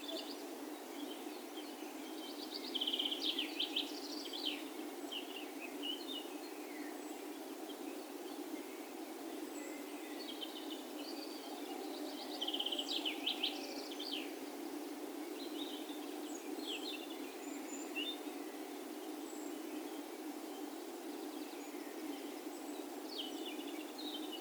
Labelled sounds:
European Robin (Erithacus rubecula)
- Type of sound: song